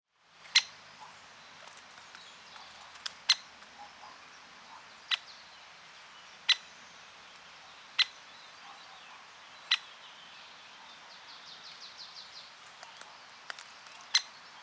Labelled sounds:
Great Spotted Woodpecker (Dendrocopos major)
- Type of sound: call
- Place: Cordes-sur-Ciel, Tarn, Occitanie, France
- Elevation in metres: 220
- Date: 2024-03-15 10:30